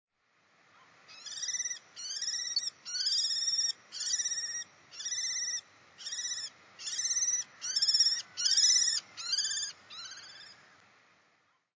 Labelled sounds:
Common Kestrel (Falco tinnunculus)
- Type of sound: call
- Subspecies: dacotiae
- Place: Montaña Clara, Lanzarote, Las Palmas, Canary Islands, Spain
- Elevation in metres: 200
- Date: 2020-11-24 18:00